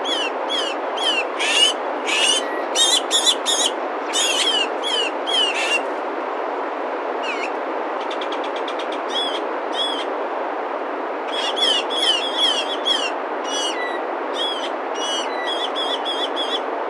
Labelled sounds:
Southern Mountain Cacique (Cacicus chrysonotus)
- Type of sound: call